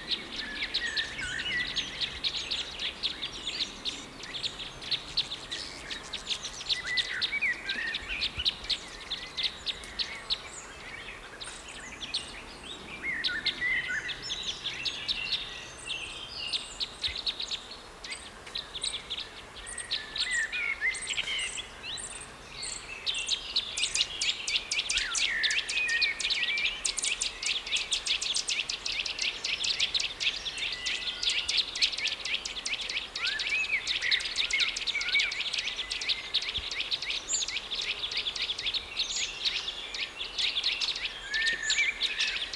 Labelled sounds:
Red Crossbill (Loxia curvirostra)
- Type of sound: call